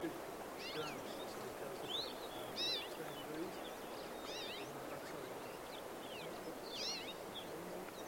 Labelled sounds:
Common Rosefinch (Carpodacus erythrinus)
- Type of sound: call
- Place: Erdene, Töv, Mongolia
- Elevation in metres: 1600
- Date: 2017-06-01 18:00